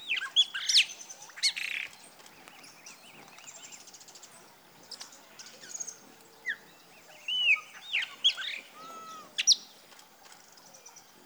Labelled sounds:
Chopi Blackbird (Gnorimopsar chopi)
- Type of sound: song